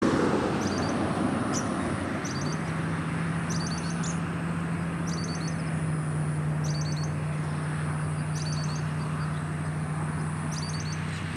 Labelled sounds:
Crimson Finch (Neochmia phaeton)
- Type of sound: call
- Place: Yorkeys Knob, Queensland, Australia
- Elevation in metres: 10
- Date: 2014-03-24 16:30
- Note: Singing on bush next to me. Was videoing a friarbird, but I have extracted the sound from that video